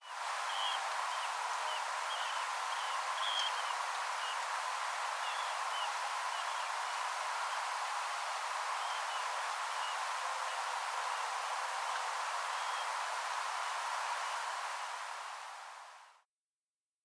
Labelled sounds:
Dunlin (Calidris alpina)
- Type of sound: nocturnal flight call
- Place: Stockholm, Stockholm Municipality, Stockholms län, Sweden
- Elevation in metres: 40
- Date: 2020-08-11 02:30